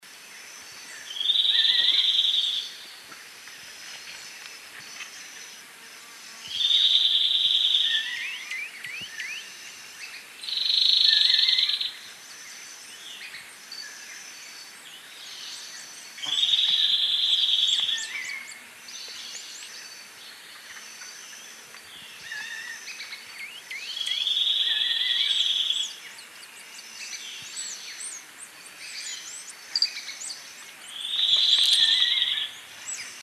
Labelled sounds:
Scalloped Antbird (Myrmoderus ruficauda)
- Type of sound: song
- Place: Serra do Quengo, Usina Frei Caneca, Jaqueira, Pernambuco, Brazil
- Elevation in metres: 710
- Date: 2003-09-29 5:39
- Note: DCB 456-10Ai